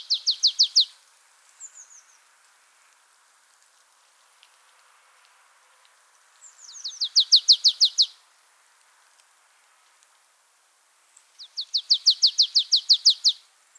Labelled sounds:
Marsh Tit (Poecile palustris)